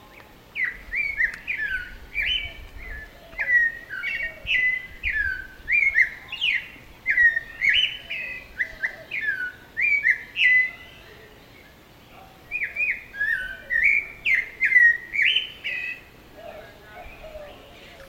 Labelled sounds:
Clay-colored Thrush (Turdus grayi)
- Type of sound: song
- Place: Reserva del Merendón, Sendero de la Coca Cola. San Pedro Sula, Cortés, Honduras
- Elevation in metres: 360
- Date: 2014-06-22 07:00